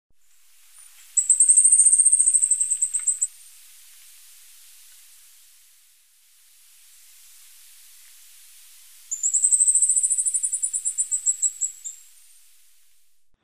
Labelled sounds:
Green-and-black Fruiteater (Pipreola riefferii)
- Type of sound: song
- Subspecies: occidentalis
- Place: Pichincha: Mindo area, Ecuador
- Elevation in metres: 1600